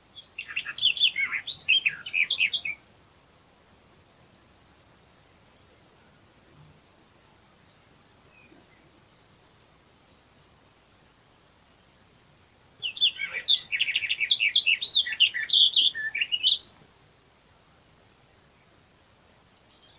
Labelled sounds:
Barred Warbler (Curruca nisoria)
- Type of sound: song